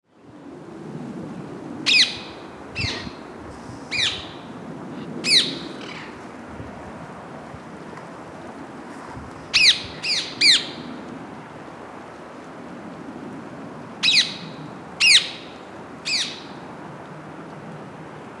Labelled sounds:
Rose-ringed Parakeet (Psittacula krameri)
- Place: Altrhein, Friesenheimer Insel, Mannheim, Baden-Wurttemberg, Germany
- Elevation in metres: 90
- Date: 2010-01-03 15:30
- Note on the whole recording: One bird perching near Nest hole, partner calling from within nest cavity. Towards the end of the recording the bird emerges from the cavity simultaneosly with two others from another hole nearby and they all rush off screeching